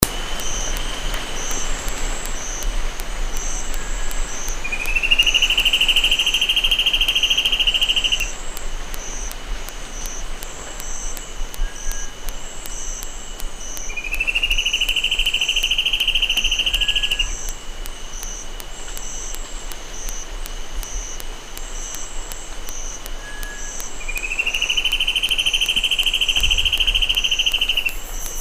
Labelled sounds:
Humaita Antbird (Myrmelastes humaythae)
- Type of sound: song
- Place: Linha C-30, Canutama, AM, Brazil
- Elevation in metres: 90
- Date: 2015-07-07 15:30
- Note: Some distortion in recording due to microphone cable interference